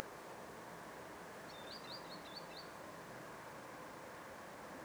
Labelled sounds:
Green Sandpiper (Tringa ochropus)
- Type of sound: call, flight call, nocturnal flight call
- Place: Résidence Bichat (near Châlons-en-Champagne), Marne, Grand Est, France
- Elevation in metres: 90
- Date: 2024-04-05 00:00